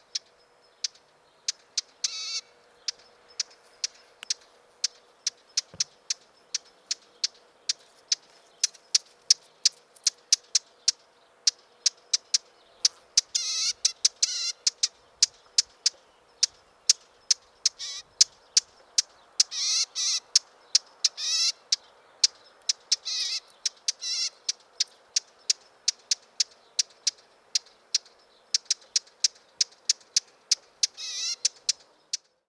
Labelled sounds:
Eurasian Blackcap (Sylvia atricapilla)